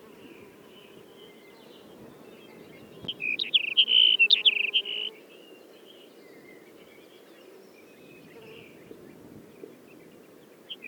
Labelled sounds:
Sagebrush Sparrow (Artemisiospiza nevadensis)
- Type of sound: song